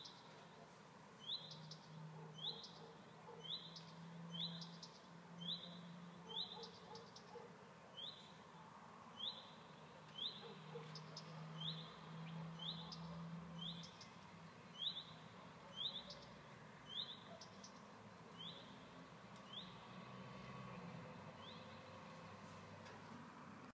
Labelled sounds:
Common Redstart (Phoenicurus phoenicurus)
- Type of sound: song
- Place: Verkių seniūnija (near Vilnius), Vilniaus miesto savivaldybė, Vilnius County, Lithuania
- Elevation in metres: 110
- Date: 2017-05-22 19:00
- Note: In the evening in the little forest near the house